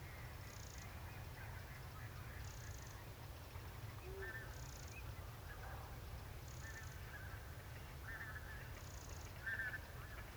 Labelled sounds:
Eurasian Eagle-Owl (Bubo bubo)